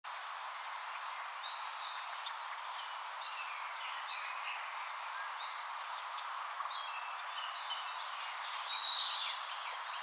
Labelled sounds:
Eurasian Blue Tit (Cyanistes caeruleus)
- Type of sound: call
- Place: h Germany Augsburg, Siebentischwald, (FeWe)
- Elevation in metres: 488
- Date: 2012-04-10 8:00